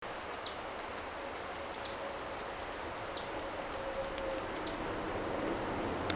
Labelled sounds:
Tawny-throated Leaftosser (Sclerurus mexicanus)
- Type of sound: call
- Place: Reserva Privada Gucumatz, Baja Verapaz, Guatemala
- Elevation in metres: 1600
- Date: 2015-03-16 16:00
- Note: Foraging on and near ground level